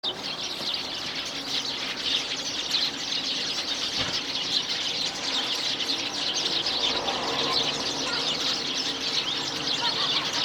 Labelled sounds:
Eurasian Tree Sparrow (Passer montanus)
- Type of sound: call, song
- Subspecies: montanus
- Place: Viktoriya, gorod Cheboksary, Chuvashia, Russian Federation
- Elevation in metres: 120
- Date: 2016-10-21 13:30